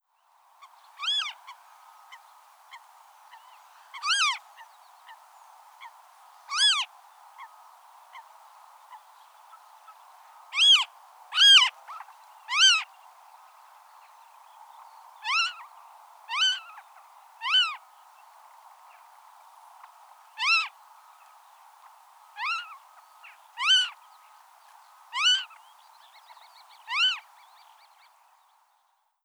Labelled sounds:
Western Marsh Harrier (Circus aeruginosus)
- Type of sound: call
- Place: León (near Cembranos), León, Castilla y León, Spain
- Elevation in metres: 800
- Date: 2024-03-23 9:00